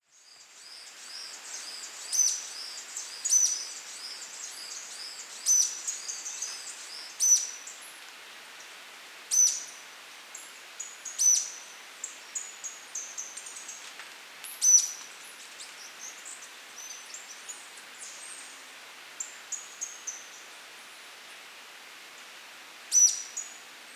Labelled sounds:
Rufous-breasted Flycatcher (Leptopogon rufipectus)
- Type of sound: call
- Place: Cabañas San Isidro, Cosanga, Napo, Ecuador
- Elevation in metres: 2100
- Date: 2015-02-26 14:30